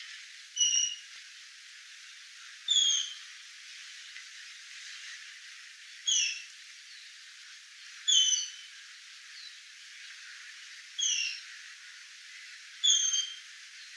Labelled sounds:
Water Rail (Rallus aquaticus)
- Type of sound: call
- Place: Westbroek, De Bilt, Utrecht, Netherlands
- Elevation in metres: 0
- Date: 2017-11-17 14:38